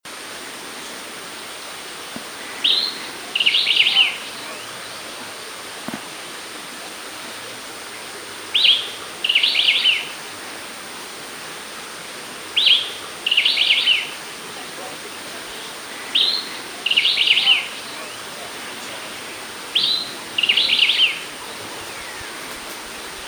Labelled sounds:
Sombre Greenbul (Andropadus importunus)
- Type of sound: song
- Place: Port Alfred, Western District, Eastern Cape, South Africa
- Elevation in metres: 130
- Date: 2015-07-31 11:30